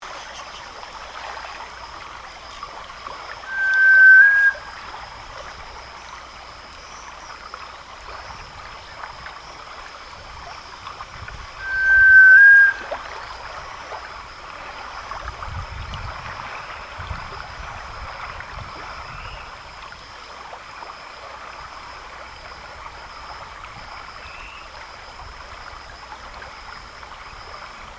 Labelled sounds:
Sunbittern (Eurypyga helias)
- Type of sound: song
- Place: Cristalino Jungle Lodge, Alta Floresta, Mato Grosso, Brazil
- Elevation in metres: 260
- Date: 2018-10-19 10:30
- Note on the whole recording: On river bank, about 100ft away. Same individual as XC439407